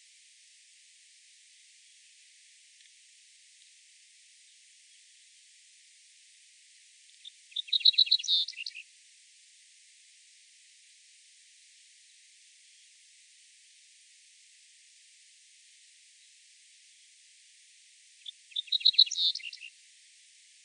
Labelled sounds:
Cinereous Bunting (Emberiza cineracea)
- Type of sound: song